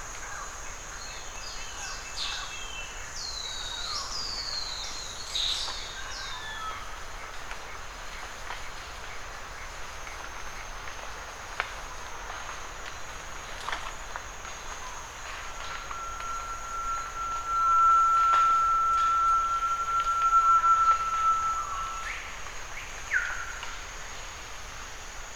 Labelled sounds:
Brazilian Tinamou (Crypturellus strigulosus)
- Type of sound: song